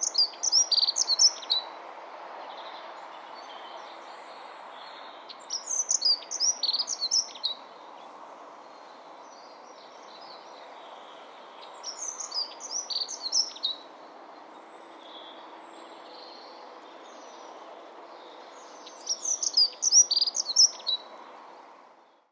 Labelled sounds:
Dunnock (Prunella modularis)
- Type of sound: song